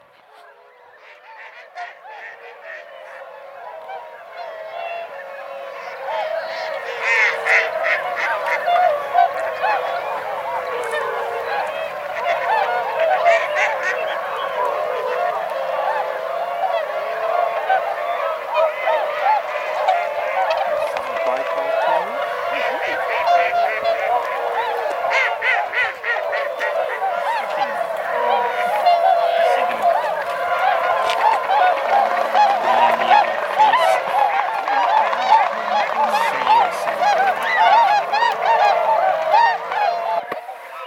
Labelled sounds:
Tundra Swan (Cygnus columbianus)
- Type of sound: call
- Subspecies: bewickii
- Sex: female, male
- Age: adult
- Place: Tonosho, Katori District, Chiba, Japan
- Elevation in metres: 10
- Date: 2024-01-31 10:00
- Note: Calls from group of about 400 Bewick's Swans in large pond